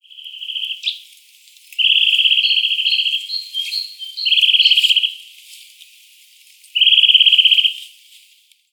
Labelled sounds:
Eurasian Nuthatch (Sitta europaea)
- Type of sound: song
- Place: Riesewohld, Dithmarschen, Schleswig-Holstein, Germany
- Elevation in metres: 55
- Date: 2012-04-02